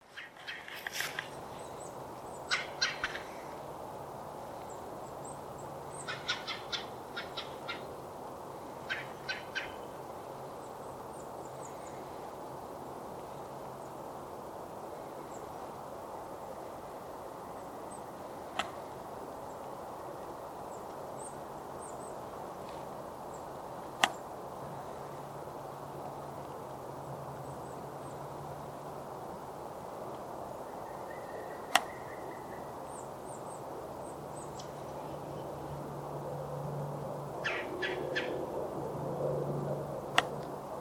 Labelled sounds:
Red-bellied Woodpecker (Melanerpes carolinus)
- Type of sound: call
- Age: adult
- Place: Harrison Township (near Harrison), Hamilton County, Ohio, United States
- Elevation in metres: 170
- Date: 2021-12-14 09:46
- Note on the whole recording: One or two birds calling while foraging in riparian woodland